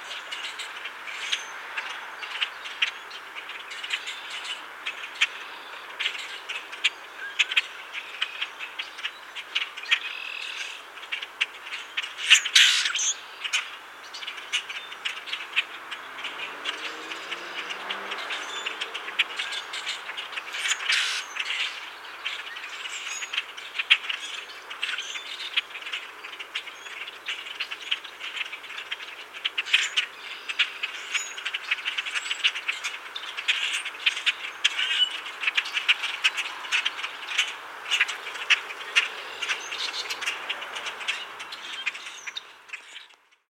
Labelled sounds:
Common Grackle (Quiscalus quiscula)